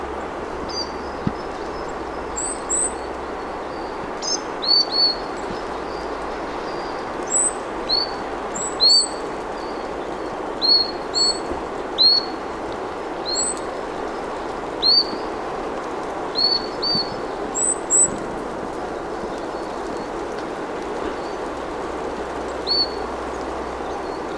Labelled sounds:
Coal Tit (Periparus ater)
- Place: Égat, Pyrénées-Orientales, Occitanie, France
- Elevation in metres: 1800
- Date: 2021-01-29 17:30
- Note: Do you agree with periparus ater and regulus regulus?